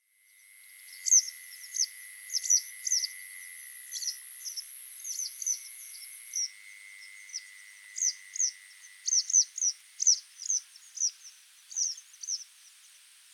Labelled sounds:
Eastern Yellow Wagtail (Motacilla tschutschensis)
- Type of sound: flight call
- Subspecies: macronyx
- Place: Nong Khamsen (paddies north), Vientiane Prefecture, Laos
- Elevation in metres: 170
- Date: 2023-10-21 07:30